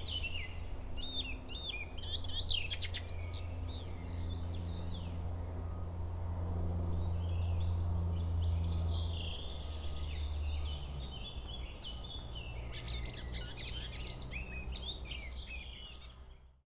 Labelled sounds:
Icterine Warbler (Hippolais icterina)
- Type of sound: song